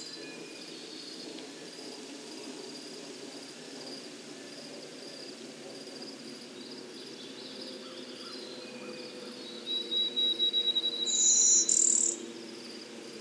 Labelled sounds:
Blue-winged Warbler (Vermivora cyanoptera)
- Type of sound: song